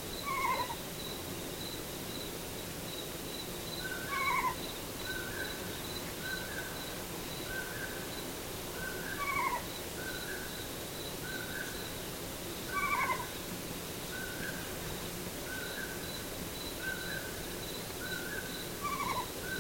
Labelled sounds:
Western Screech Owl (Megascops kennicottii)